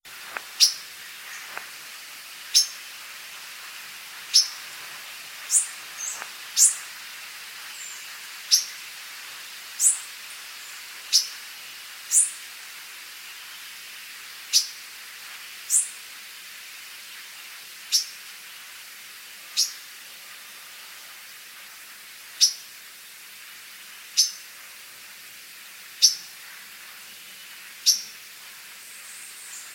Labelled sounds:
Silver-beaked Tanager (Ramphocelus carbo)
- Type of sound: call
- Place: Santo Antônio do Leverger, Santo Antônio do Leverger, Mato Grosso, Brazil
- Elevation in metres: 150
- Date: 2013-08-12 07:00